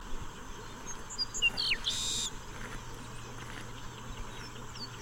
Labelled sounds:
Peruvian Meadowlark (Leistes bellicosus)
- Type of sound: song
- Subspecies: bellicosus
- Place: La Lagartera, Near Puerto Inca, Naranjal, Guayas, Ecuador
- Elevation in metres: 20
- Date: 2020-02-12 18:37